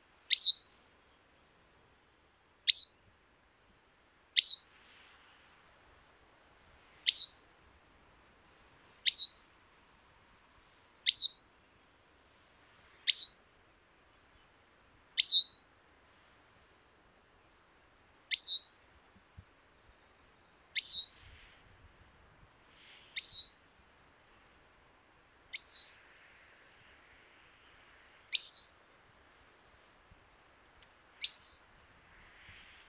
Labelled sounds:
Bicknell's Thrush (Catharus bicknelli)
- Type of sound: call